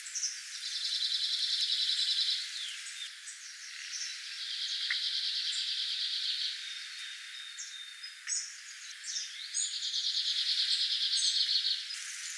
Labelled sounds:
Arctic Warbler (Phylloscopus borealis)
- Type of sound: song
- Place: Baikal Ringing Station, Tankhoy, Irkutsk, Russian Federation
- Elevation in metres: 440
- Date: 2018-06-03 09:30